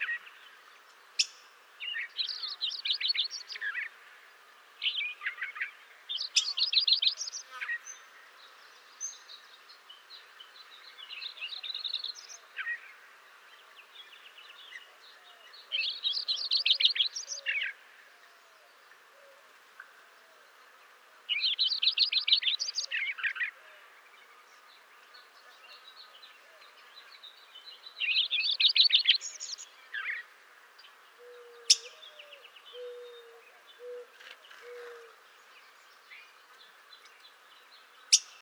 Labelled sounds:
Lincoln's Sparrow (Melospiza lincolnii)